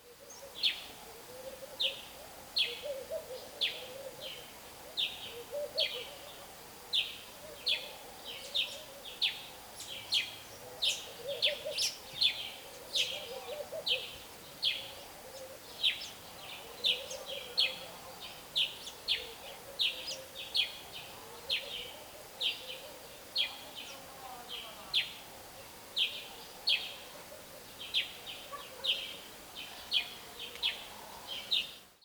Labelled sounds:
Southern Grey-headed Sparrow (Passer diffusus)
- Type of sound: call
- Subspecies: stygiceps
- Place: Malealea area, Mafeteng, Lesotho
- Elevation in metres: 1800
- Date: 2014-02-23 07:30